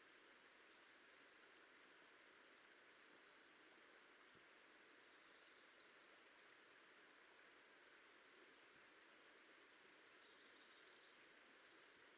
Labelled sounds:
Blackpoll Warbler (Setophaga striata)
- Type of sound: song